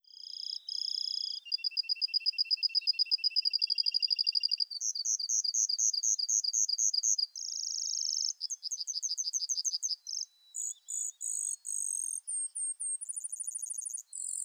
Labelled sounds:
Brewer's Sparrow (Spizella breweri)
- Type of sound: song
- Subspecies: taverneri
- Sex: male
- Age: adult
- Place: Mount Lorne, Yukon, Canada
- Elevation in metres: 1500
- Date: 2021-06-22 3:30